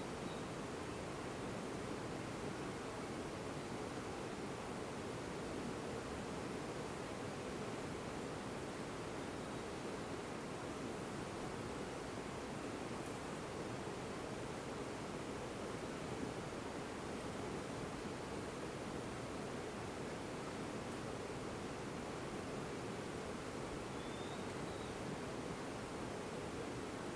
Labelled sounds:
Buffy Fish Owl (Ketupa ketupu)
- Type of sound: call